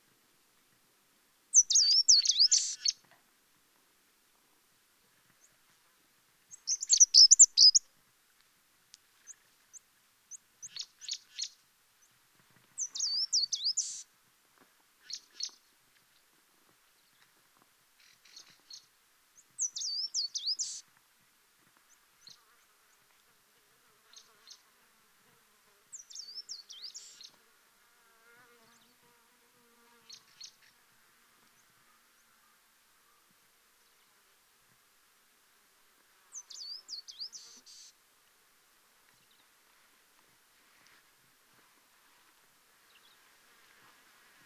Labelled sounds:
Fairy Flycatcher (Stenostira scita)
- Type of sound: song